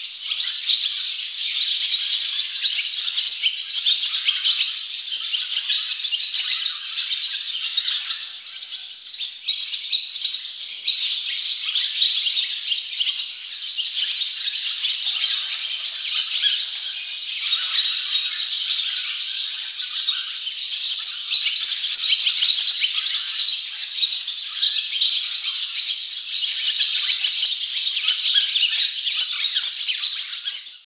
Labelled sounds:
Barn Swallow (Hirundo rustica)